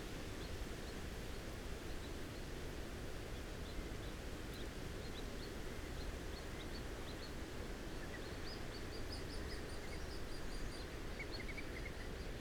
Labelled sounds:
Little Grebe (Tachybaptus ruficollis)